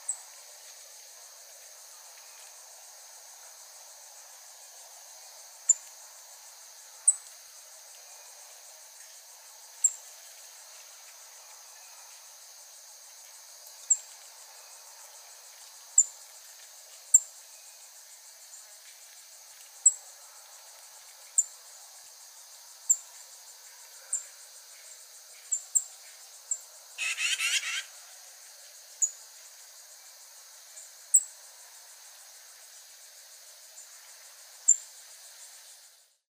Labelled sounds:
Tufted Titmouse (Baeolophus bicolor)
- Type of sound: call